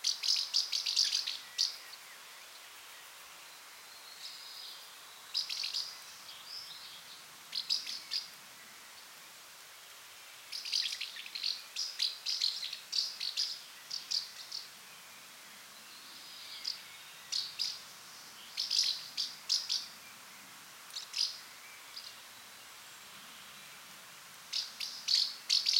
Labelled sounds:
Common House Martin (Delichon urbicum)
- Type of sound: call